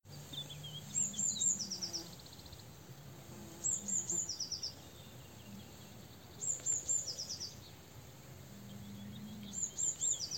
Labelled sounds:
Eurasian Blue Tit (Cyanistes caeruleus)
- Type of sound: song
- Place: Cuenca Alta del Manzanares (near Soto del Real), Madrid, Comunidad de Madrid, Spain
- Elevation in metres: 950
- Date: 2020-05-25 8:47